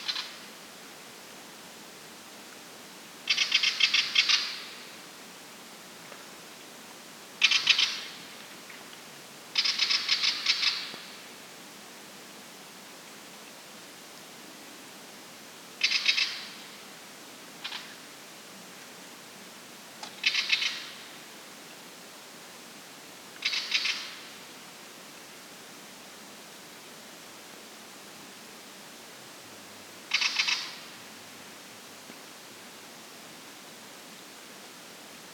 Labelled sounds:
Willie Wagtail (Rhipidura leucophrys)
- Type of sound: call